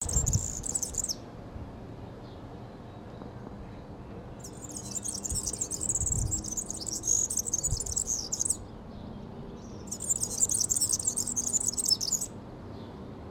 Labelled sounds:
European Serin (Serinus serinus)
- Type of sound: song
- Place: Mykolaivs'kyi district, Lviv Oblast, Ukraine
- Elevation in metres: 260
- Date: 2020-06-27 09:30